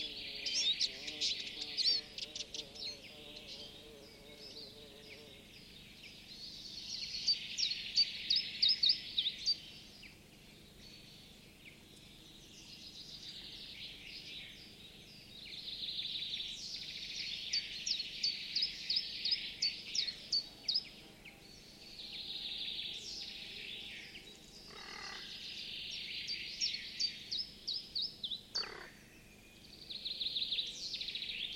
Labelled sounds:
Common Chiffchaff (Phylloscopus collybita)
- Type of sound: song